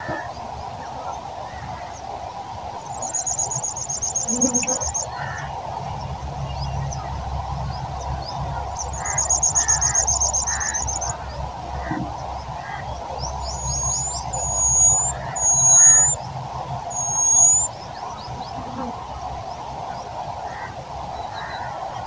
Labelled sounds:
Jerdon's Bush Lark (Mirafra affinis)
- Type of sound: call, song
- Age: adult
- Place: Peringassery, Theni, Tamil Nadu, India
- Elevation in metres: 380
- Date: 2021-04-10 07:00